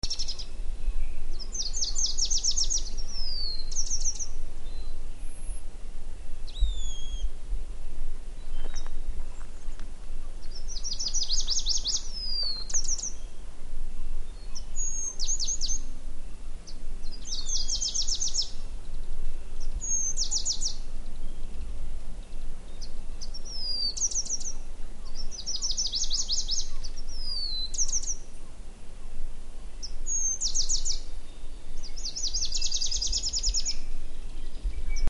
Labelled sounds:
Rufous-capped Brushfinch (Atlapetes pileatus)
- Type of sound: song
- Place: La Cumbre, Cerro San Felipe, Oaxaca, Mexico
- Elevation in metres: 2700
- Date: 2007-05-29 07:15
- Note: after playback